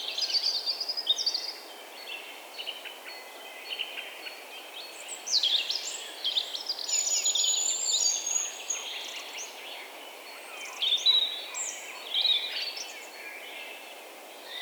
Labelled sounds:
Hazel Grouse (Tetrastes bonasia)
- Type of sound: song